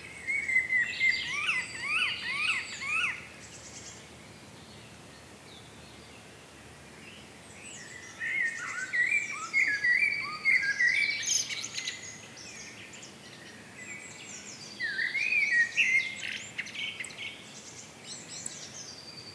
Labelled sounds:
Common Blackbird (Turdus merula)